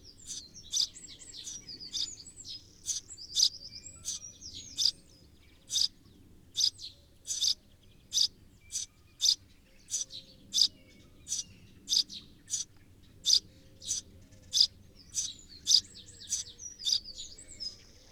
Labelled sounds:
Eurasian Tree Sparrow (Passer montanus)
- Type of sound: call